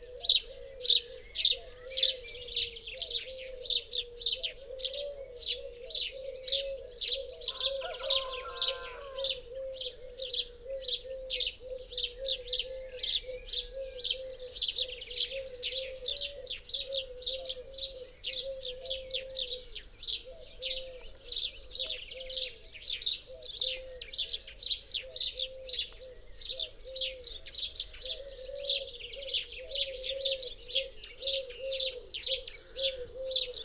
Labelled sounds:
House Sparrow (Passer domesticus)
- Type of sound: call